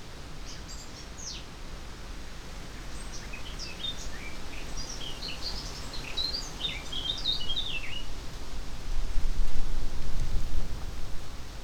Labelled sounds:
Eurasian Blackcap (Sylvia atricapilla)